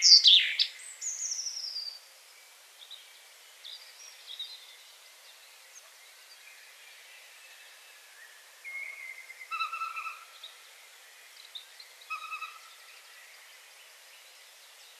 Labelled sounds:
Common Chaffinch (Fringilla coelebs)
- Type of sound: song